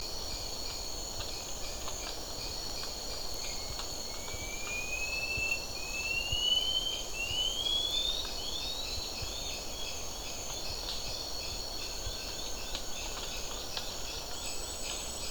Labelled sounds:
Common Scale-backed Antbird (Willisornis poecilinotus)
- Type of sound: song
- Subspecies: duidae
- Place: Tabajos tracks, Sao Gabriel da Cachoeira, Amazonas, Brazil
- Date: 2006-07-22 08:00
- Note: ID certainty 90%. (Archiv. tape 393 side A track 16 seq. A)